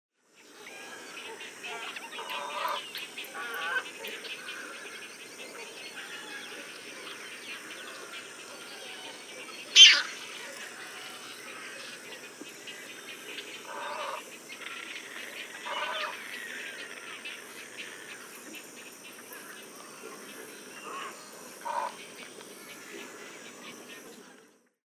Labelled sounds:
Western Cattle Egret (Bubulcus ibis)
- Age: juvenile
- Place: Orlando Wetlands, Christmas, Orange County, Florida, United States
- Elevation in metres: 0
- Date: 2013-07-07 07:22
- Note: from full-grown juveniles in palm trees over marsh